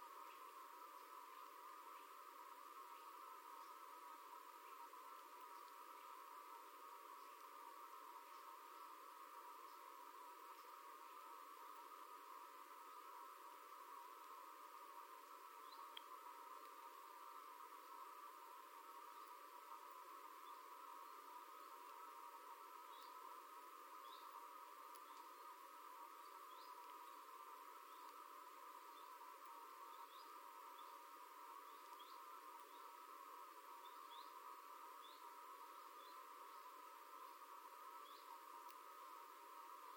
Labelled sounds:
Eurasian Blackcap (Sylvia atricapilla)